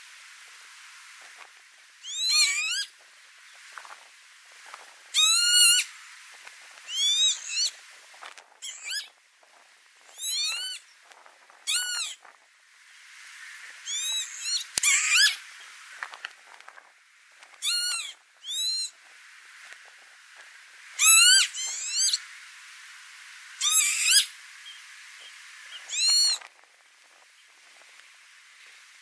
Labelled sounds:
Northern Lapwing (Vanellus vanellus)
- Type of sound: call